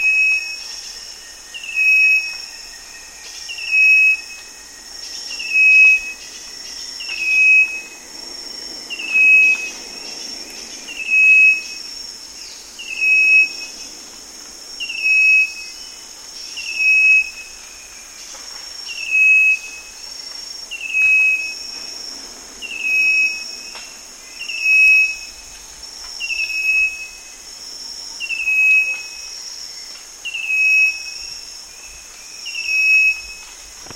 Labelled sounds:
Striped Wren-Babbler (Kenopia striata)
- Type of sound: song